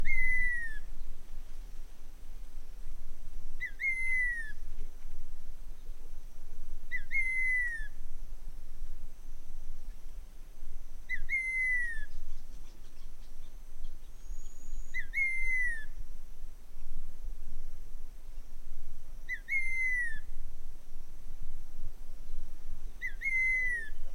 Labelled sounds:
Cinnamon Attila (Attila cinnamomeus)
- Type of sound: song
- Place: Honey Pond, Karanambu Ranch, Guyana
- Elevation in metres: 100
- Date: 2010-03-19 08:00